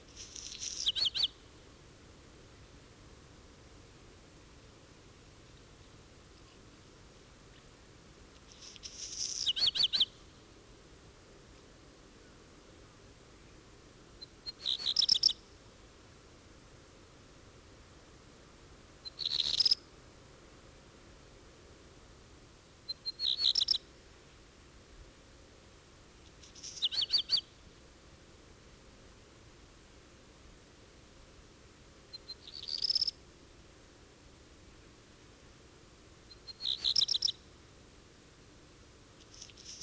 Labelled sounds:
Black Redstart (Phoenicurus ochruros)
- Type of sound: song